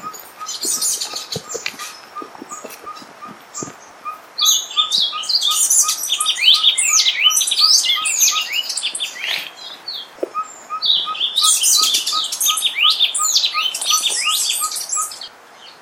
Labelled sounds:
Grey-headed Tanager (Eucometis penicillata)
- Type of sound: duet, song
- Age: adult
- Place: Santa Rita do Novo Destino, Goiás, Chácara Jayrson, Brazil
- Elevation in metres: 500
- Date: 2022-05-01 7:51